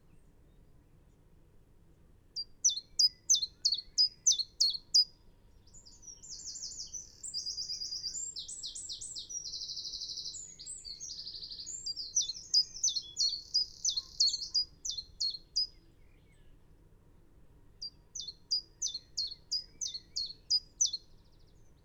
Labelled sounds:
Common Chiffchaff (Phylloscopus collybita)
- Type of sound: song